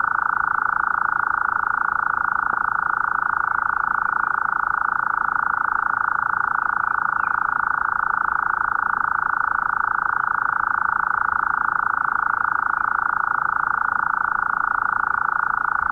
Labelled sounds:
Rufous-cheeked Nightjar (Caprimulgus rufigena)
- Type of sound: song